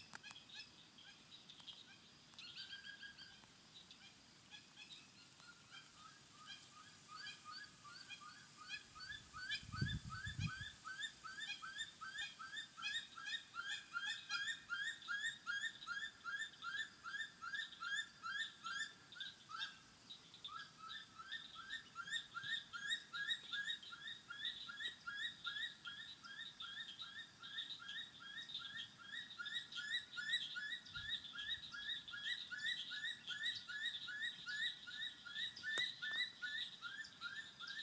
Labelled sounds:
Crowned Eagle (Stephanoaetus coronatus)
- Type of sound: call